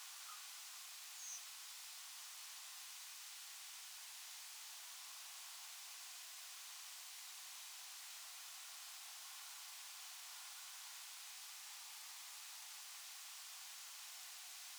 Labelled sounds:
Eurasian Bittern (Botaurus stellaris)
- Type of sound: nocturnal flight call
- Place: Hov, Uppsala, Uppsala län, Sweden
- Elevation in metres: 30
- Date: 2024-04-08 23:21